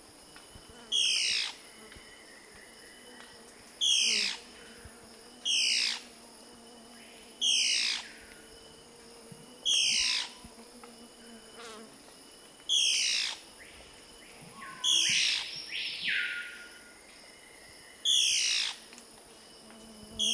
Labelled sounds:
Black-spotted Bare-eye (Phlegopsis nigromaculata)